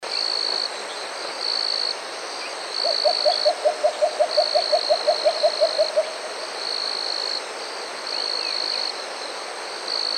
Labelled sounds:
Philippine Coucal (Centropus viridis)
- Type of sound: song
- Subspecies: viridis
- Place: New Bataan, Compostela Valley, Davao Region, Philippines
- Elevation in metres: 1250
- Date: 2020-02-14 06:05